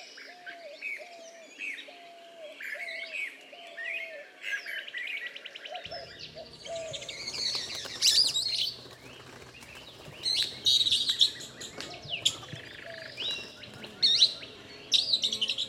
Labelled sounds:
Sulphur-bellied Flycatcher (Myiodynastes luteiventris)